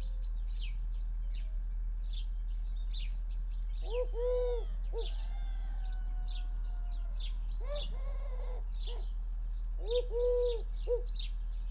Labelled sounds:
Eurasian Collared Dove (Streptopelia decaocto)